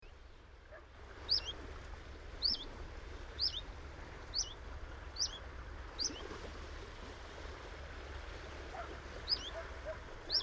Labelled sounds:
Common Chiffchaff (Phylloscopus collybita)
- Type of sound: call
- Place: Plouezoc'h, Finistère, Bretagne, France
- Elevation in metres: 20
- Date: 2017-04-17 08:00
- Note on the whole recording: sweeoo caller, Type H1, very variable though, i.e changing in shape and frequency